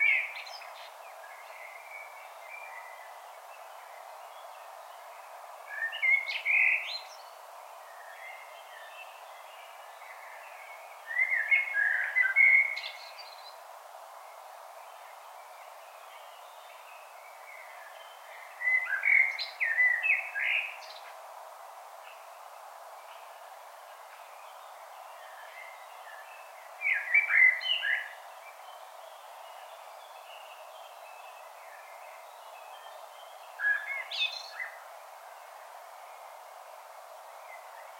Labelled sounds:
Common Blackbird (Turdus merula)
- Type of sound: song